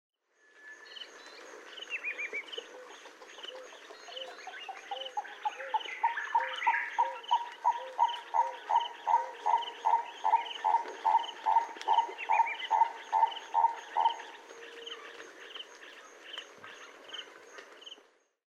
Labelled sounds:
Purple-crested Turaco (Gallirex porphyreolophus)